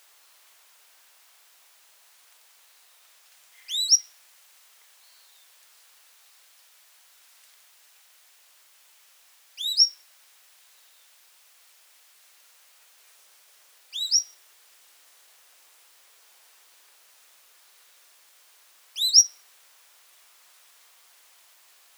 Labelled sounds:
Cordilleran Flycatcher (Empidonax occidentalis)
- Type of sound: song
- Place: Walker Ranch, Boulder County, Colorado, United States
- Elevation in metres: 2200
- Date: 2016-06-16 10:05
- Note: Note: This is the same bird as in XC323420. Here the bird gives more relaxed-sounding "position note" calls